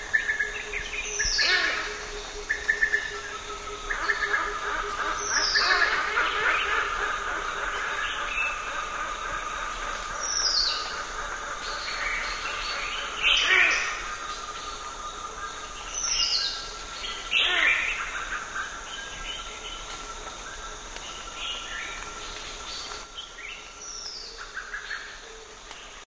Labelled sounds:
Speckled Tinkerbird (Pogoniulus scolopaceus)
- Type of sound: song